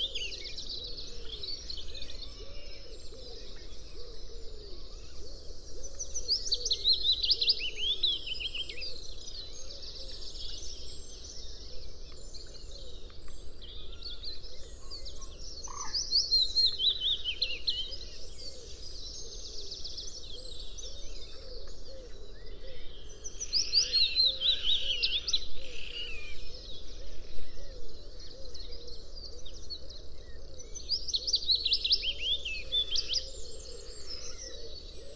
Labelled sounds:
Willow Warbler (Phylloscopus trochilus)
- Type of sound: song